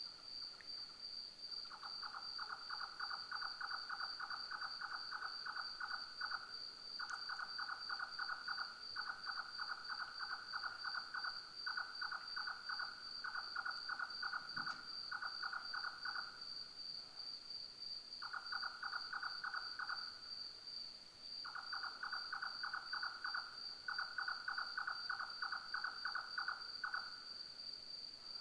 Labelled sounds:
Red-necked Nightjar (Caprimulgus ruficollis)
- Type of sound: song
- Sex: male
- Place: observatorio del acebrón, el rocío, huelva, andalucía, Spain
- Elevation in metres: 10
- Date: 2009-05-15 21:00
- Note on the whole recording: this is a sample of a longer recording